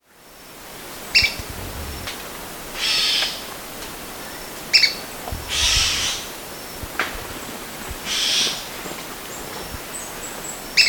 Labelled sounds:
Stub-tailed Spadebill (Platyrinchus cancrominus)
- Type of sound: call
- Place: Chan Chich Lodge, Belize
- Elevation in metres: 140
- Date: 2014-12-25 16:14
- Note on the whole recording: Different individual than XC664488 and XC664490